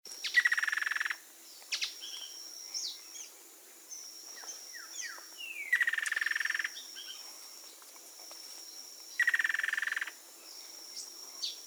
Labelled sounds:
Black-and-white Antbird (Myrmochanes hemileucus)
- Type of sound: song?
- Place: River island above Sacha Lodge, Rio Napo, Orellana, Ecuador
- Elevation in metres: 250
- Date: 2006-08-08 08:50
- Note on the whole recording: Response to playback from a bird (probably male) about 2-4m up in Gynerium with some shrubs on young river island